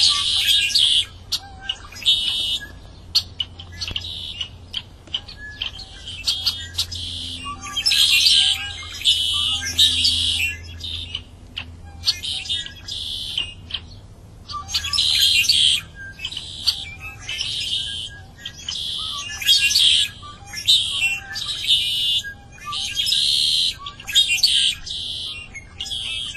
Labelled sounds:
Red-winged Blackbird (Agelaius phoeniceus)